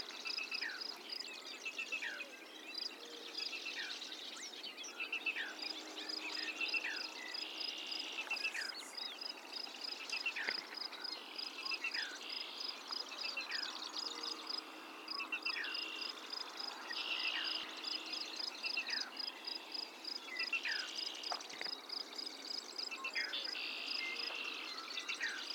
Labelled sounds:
Black Rail (Laterallus jamaicensis)
- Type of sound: song
- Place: Plum Island, Newbury, Essex County, Massachusetts, United States
- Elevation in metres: 20
- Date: 2010-06-05 20:25
- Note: Although not a very good recording, this is one of two Black Rails singing in the same marsh, these two being the first records for Massachusetts in over 30 years, and only the 10th record for the state